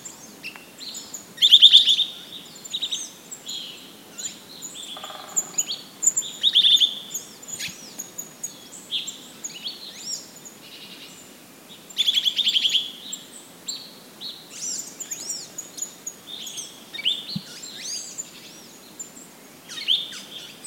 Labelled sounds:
Thick-billed Euphonia (Euphonia laniirostris)